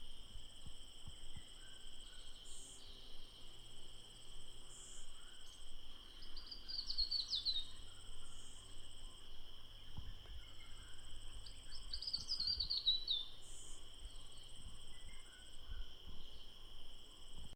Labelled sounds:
Green Crombec (Sylvietta virens)
- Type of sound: song